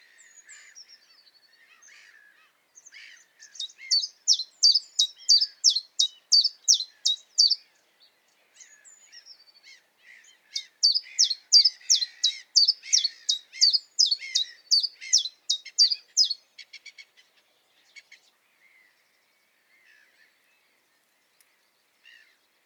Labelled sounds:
Common Chiffchaff (Phylloscopus collybita)
- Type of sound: song
- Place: Bernissart, Hainaut, Wallonie, Belgium
- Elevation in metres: 20
- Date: 2020-03-19 08:30